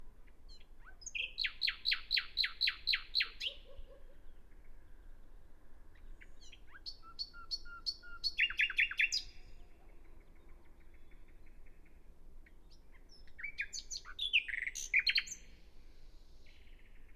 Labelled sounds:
Common Nightingale (Luscinia megarhynchos)
- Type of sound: song
- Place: Bernissart, Hainaut, Wallonie, Belgium
- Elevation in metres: 20
- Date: 2020-04-12 20:00
- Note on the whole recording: Unedited recording. Telinga + H5